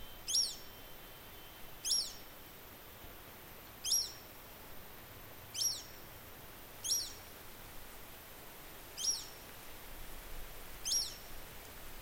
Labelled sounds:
Social Flycatcher (Myiozetetes similis)
- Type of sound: call
- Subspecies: pallidiventris
- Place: Alto da Posse, Teresópolis, Rio de Janeiro, Brazil
- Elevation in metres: 1300
- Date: 2016-02-27 11:30